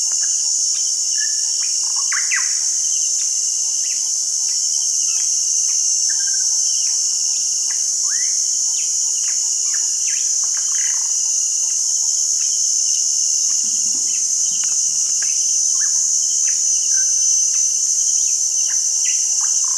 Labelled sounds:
Eastern Nicator (Nicator gularis)
- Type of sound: song
- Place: Likhubula Mission area, Mulanje, Southern Region, Malawi
- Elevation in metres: 800
- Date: 2019-12-01 08:00
- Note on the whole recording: Habitat: mixed miombo-mango woodland with dense understory